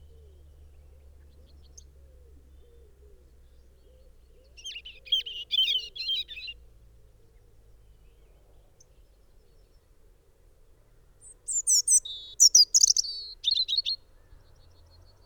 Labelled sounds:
European Robin (Erithacus rubecula)
- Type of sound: song